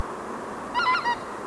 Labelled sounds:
Greater White-fronted Goose (Anser albifrons)
- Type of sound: flight call
- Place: Maarn, Utrechtse Heuvelrug, Utrecht, Netherlands
- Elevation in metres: 10
- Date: 2018-01-25 19:30